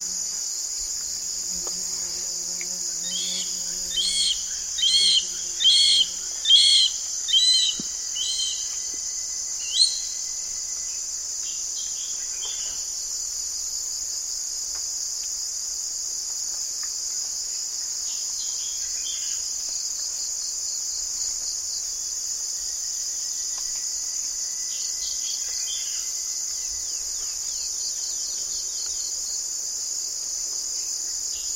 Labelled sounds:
Variable Goshawk (Accipiter hiogaster)
- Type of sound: call, song
- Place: Weda, Central Halmahera, North Maluku, Indonesia
- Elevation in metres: 80
- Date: 2014-09-22 09:30